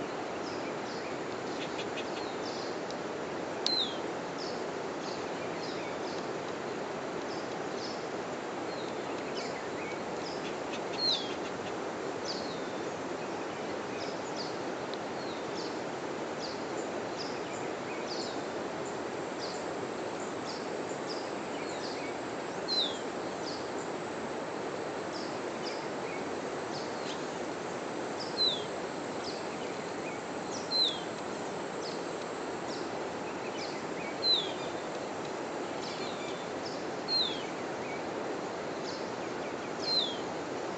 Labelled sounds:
Golden-faced Tyrannulet (Zimmerius chrysops)
- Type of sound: call